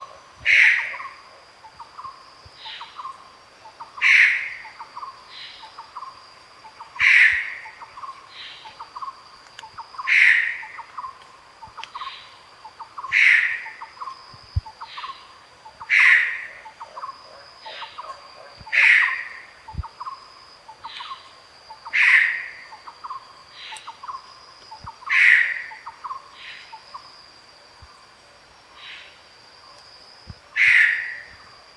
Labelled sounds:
Bronze-tailed Peacock-Pheasant (Polyplectron chalcurum)
- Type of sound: call
- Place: Way Titias, Bukit Barisan Selatan NP, Lampung, Sumatra, Indonesia
- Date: 2009-09-05